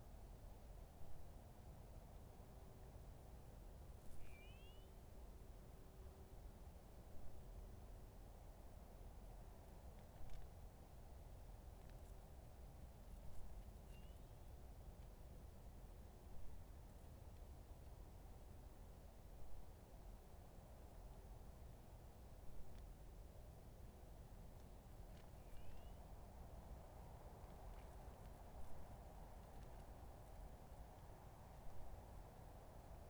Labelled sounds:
Dupont's Lark (Chersophilus duponti)
- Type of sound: call